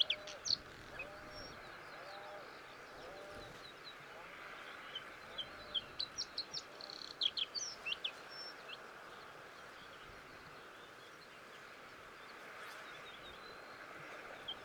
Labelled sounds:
Bluethroat (Luscinia svecica)
- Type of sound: song